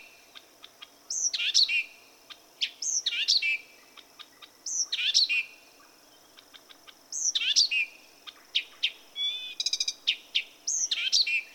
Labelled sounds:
Blyth's Reed Warbler (Acrocephalus dumetorum)